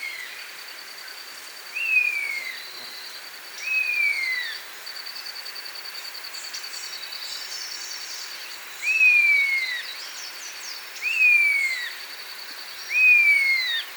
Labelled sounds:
Tufted Antshrike (Mackenziaena severa)
- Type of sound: whistle